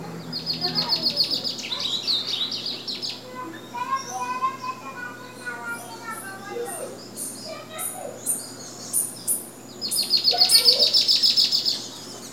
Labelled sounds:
Variable Seedeater (Sporophila corvina)
- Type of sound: song
- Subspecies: hicksii
- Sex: male
- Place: Gamboa Rainforest Resort, Gamboa, Colón Province, Panama
- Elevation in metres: 50
- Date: 2019-07-04 17:45
- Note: Perched in a bare tree outside the house where I was staying